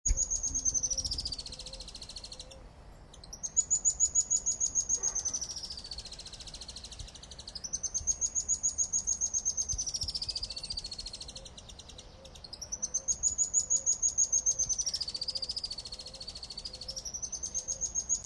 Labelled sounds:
Ash-browed Spinetail (Cranioleuca curtata)
- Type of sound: alarm call
- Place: Fusagasuga, Cundinamarca, Colombia
- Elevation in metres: 1200
- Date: 2013-06-02 07:29